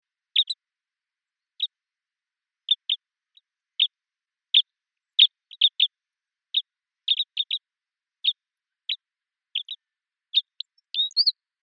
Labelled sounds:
Red Crossbill (Loxia curvirostra)
- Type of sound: call
- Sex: male
- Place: Warszawa, Warszawa, mazowieckie, Poland
- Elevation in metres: 90
- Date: 2017-10-15 11:00
- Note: Ce